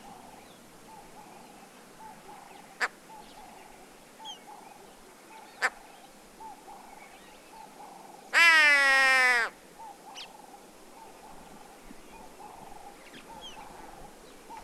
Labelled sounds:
White-bellied Go-away-bird (Crinifer leucogaster)
- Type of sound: call